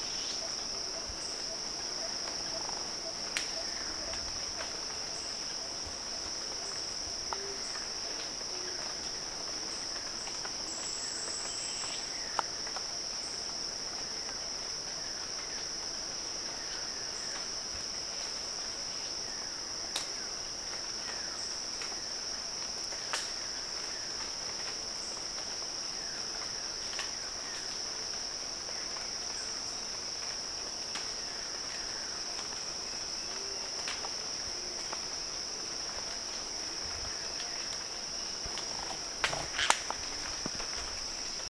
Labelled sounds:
Wattled Broadbill (Sarcophanops steerii)
- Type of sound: call